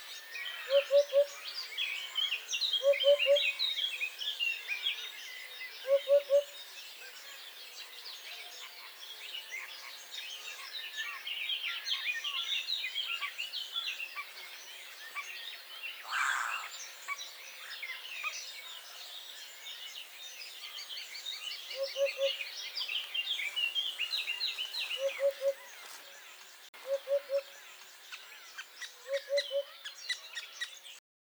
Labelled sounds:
Eurasian Hoopoe (Upupa epops)